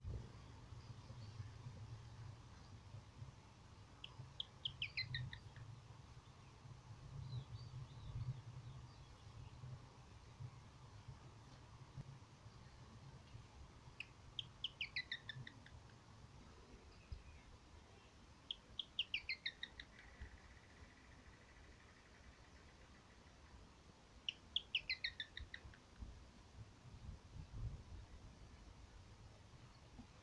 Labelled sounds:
Pearly-vented Tody-Tyrant (Hemitriccus margaritaceiventer)
- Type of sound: song
- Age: adult
- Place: Federal Department, Entre Rios, Argentina
- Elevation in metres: 60
- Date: 2019-10-05 08:30